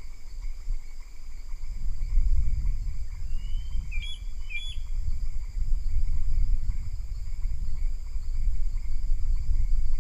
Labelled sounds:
Striped Cuckoo (Tapera naevia)
- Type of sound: song